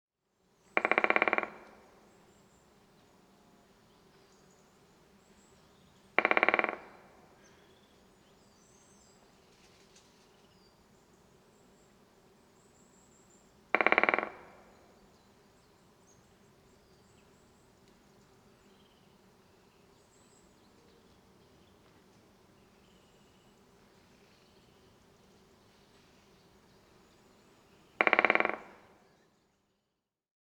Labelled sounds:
Great Spotted Woodpecker (Dendrocopos major)
- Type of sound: drumming
- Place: Salvezines, Aude, Occitanie, France
- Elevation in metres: 1200
- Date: 2022-10-30 10:40
- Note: ls14 + esm aom5024